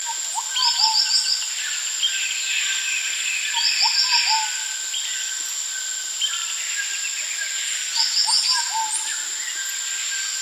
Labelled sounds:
White-lored Tyrannulet (Ornithion inerme)
- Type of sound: song
- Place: 'piste Armontabo', piste de Saut Maripa, Saint-Georges, French Guiana
- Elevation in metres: 90
- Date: 2019-01-26 11:30